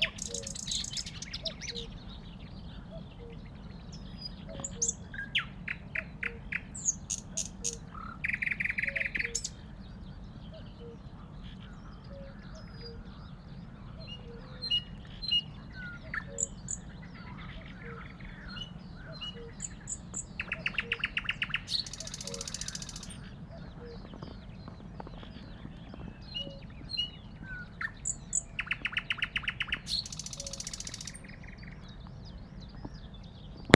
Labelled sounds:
Thrush Nightingale (Luscinia luscinia)
- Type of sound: song